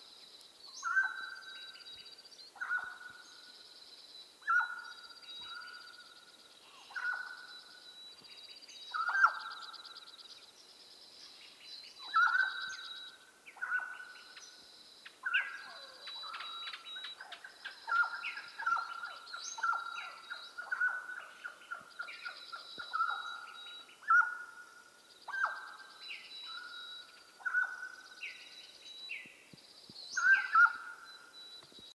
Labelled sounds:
Mountain Quail (Oreortyx pictus)